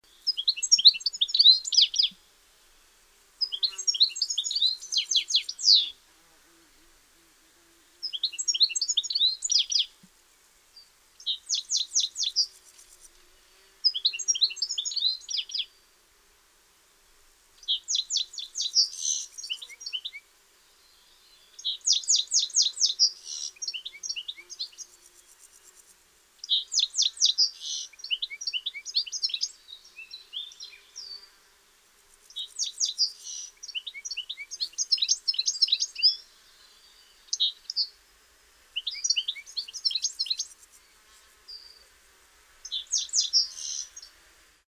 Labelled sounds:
European Goldfinch (Carduelis carduelis)
- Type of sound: song
- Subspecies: carduelis
- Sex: male
- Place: Sejny, sejneński, podlaskie, Poland
- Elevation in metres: 130
- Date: 2016-06-29 12:00